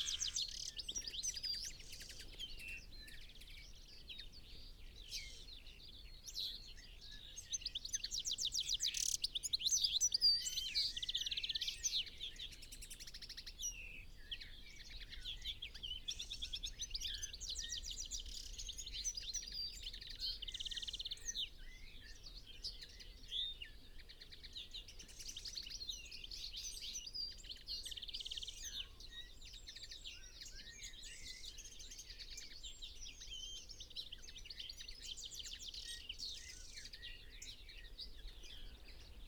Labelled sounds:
European Goldfinch (Carduelis carduelis)
- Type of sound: song